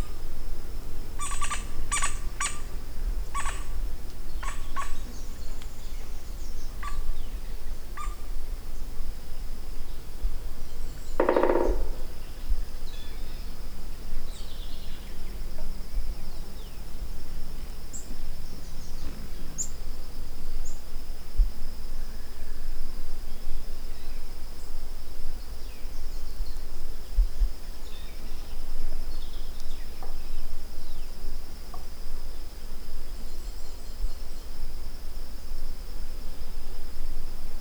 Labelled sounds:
Guayaquil Woodpecker (Campephilus gayaquilensis)
- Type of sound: call, drumming
- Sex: male
- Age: adult
- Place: Distrito Metropolitano de Quito, Pichincha, Parroquia Nanegalito, Nueva Granada, Hacienda Los Yumbos, Ecuador
- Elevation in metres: 1600
- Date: 2023-09-23 08:34